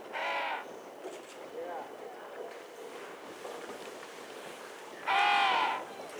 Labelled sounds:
Emperor Penguin (Aptenodytes forsteri)
- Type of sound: call
- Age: adult
- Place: Weddell Sea, 63km south of Snow HIll Island, Antarctica
- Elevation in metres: 0
- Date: 2024-02-26 10:30
- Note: two individuals, one calling. at sea on frozen ice